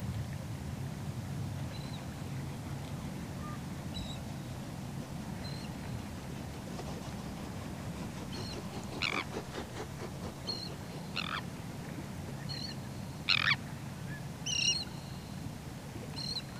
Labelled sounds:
Sandwich Tern (Thalasseus sandvicensis)
- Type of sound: nocturnal flight call
- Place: Ireland (near Ballyvoge), Cork, County Cork, Ireland
- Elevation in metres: 50
- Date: 2021-08-23 03:00